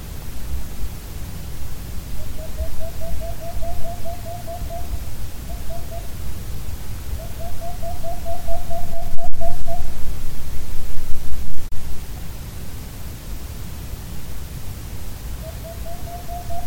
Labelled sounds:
Boreal Owl (Aegolius funereus)